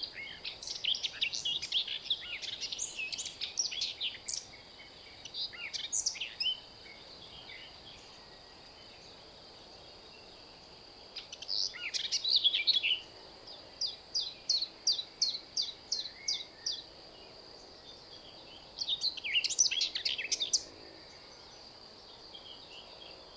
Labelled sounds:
Common Whitethroat (Curruca communis)